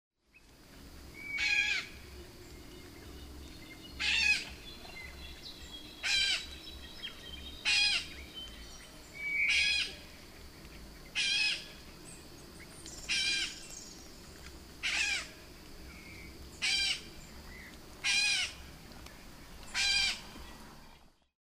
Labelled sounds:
Grey Catbird (Dumetella carolinensis)
- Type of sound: call
- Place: Finca Rubel Chaim, Alta Verapaz, Guatemala
- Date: 2024-02-17 17:00